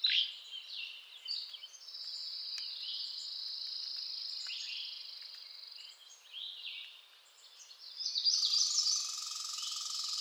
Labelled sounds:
American Dusky Flycatcher (Empidonax oberholseri)
- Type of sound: dawn song